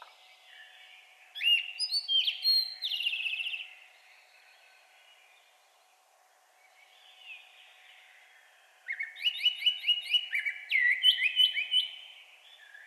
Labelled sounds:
Chinese Blackbird (Turdus mandarinus)